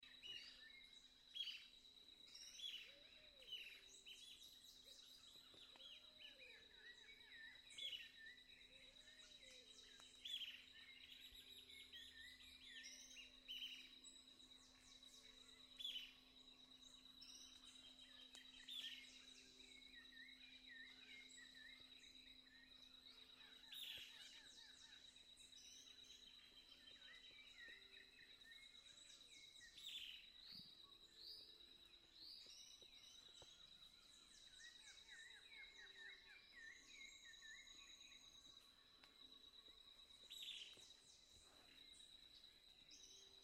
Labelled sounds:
Scaled Woodcreeper (Lepidocolaptes squamatus)
- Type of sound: call
- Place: Poços de Caldas, Minas Gerais, Brazil
- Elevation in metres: 900
- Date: 2014-10-26 06:00